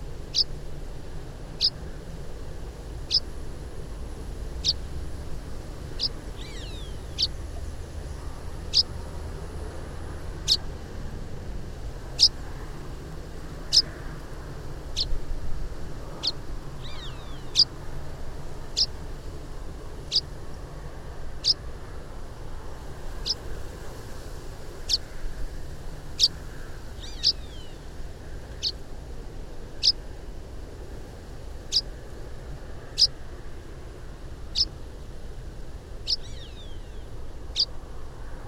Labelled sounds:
Mangrove Swallow (Tachycineta albilinea)
- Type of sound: call